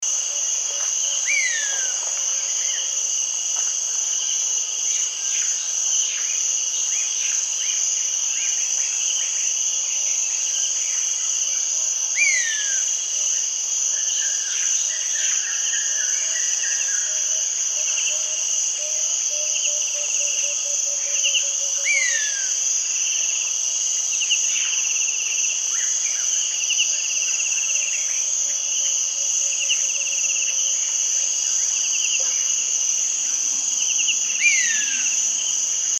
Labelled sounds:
Lizard Buzzard (Kaupifalco monogrammicus)
- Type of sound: call
- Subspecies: meridionalis
- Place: Dzalamyama - s of lodge nr dambo, Central Region, Malawi
- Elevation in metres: 1200
- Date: 2015-12-12 07:58